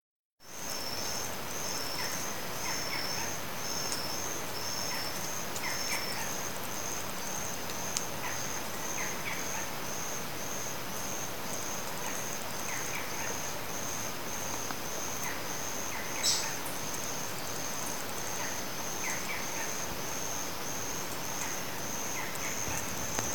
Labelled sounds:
Barred Forest Falcon (Micrastur ruficollis)
- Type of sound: song
- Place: PP Urugua-i, Misiones, Argentina
- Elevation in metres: 320
- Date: 2019-05-05 09:30
- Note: the recording was made with a cell phone in the Uruguai Park, Misiones. It is the original recording